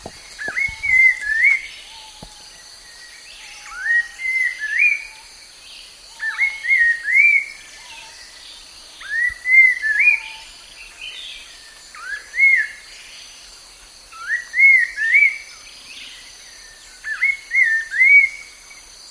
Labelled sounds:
Abbott's Babbler (Malacocincla abbotti)
- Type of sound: song
- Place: Kaengkrachan National Park, Thailand
- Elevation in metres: 150
- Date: 2016-11-23 07:30